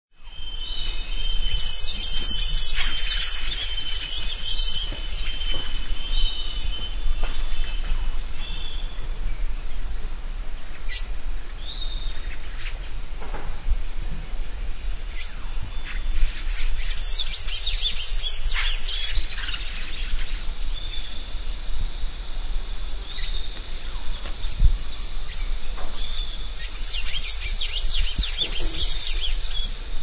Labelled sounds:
Blue-grey Tanager (Thraupis episcopus)
- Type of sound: call, song
- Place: Pantiacolla Lodge, Manu, Madre de Dios, Peru
- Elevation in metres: 450
- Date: 2010-09-11 12:20